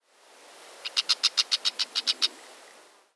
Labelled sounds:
Red-backed Shrike (Lanius collurio)
- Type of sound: call
- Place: Gmina Ustrzyki Dolne (near Brzegi Dolne), bieszczadzki, Województwo podkarpackie, Poland
- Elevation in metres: 440
- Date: 2019-08-02 12:15